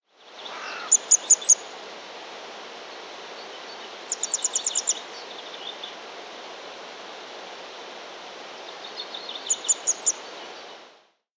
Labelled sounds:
Grey Wagtail (Motacilla cinerea)
- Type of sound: song
- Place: Baggböle, Umeå, Västerbottens län, Sweden
- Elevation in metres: 10
- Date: 2021-04-06 07:00